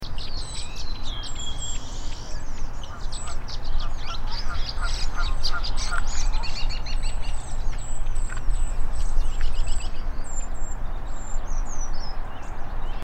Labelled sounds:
Brown Creeper (Certhia americana)
- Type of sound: call, song
- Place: Swan Lake, Victoria, Vancouver Island, BC, Canada
- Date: 2013-03-29 09:35